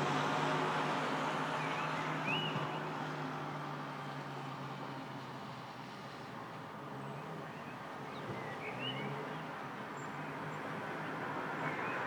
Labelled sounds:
Common Blackbird (Turdus merula)
- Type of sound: song